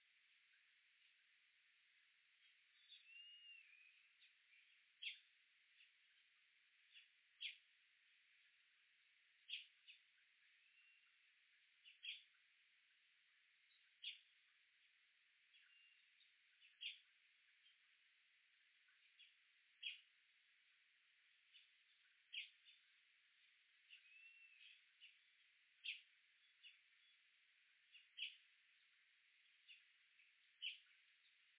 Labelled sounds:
Flame-rumped Tanager (Ramphocelus flammigerus)